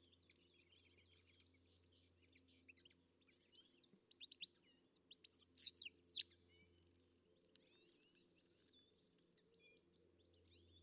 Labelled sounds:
European Goldfinch (Carduelis carduelis)
- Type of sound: song